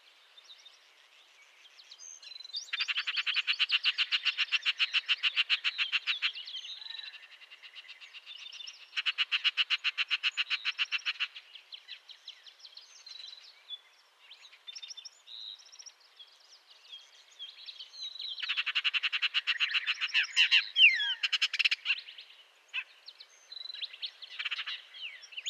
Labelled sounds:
Bullock's Oriole (Icterus bullockii)